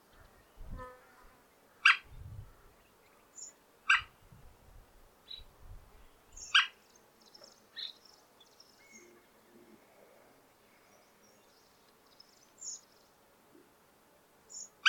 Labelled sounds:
Scaly-bellied Woodpecker (Picus squamatus)
- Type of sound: call